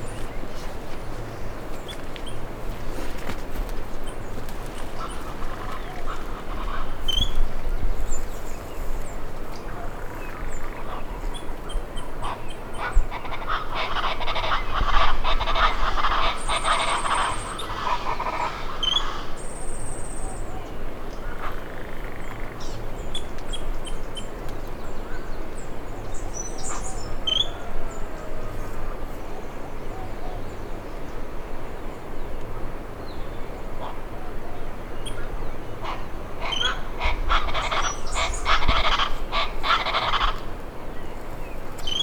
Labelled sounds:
Colombian Chachalaca (Ortalis columbiana)
- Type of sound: song